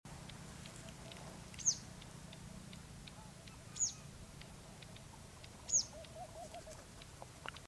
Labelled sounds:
Western Yellow Wagtail (Motacilla flava)
- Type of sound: call
- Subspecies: feldegg
- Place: saldi, India
- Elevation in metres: 0
- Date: 2012-02-08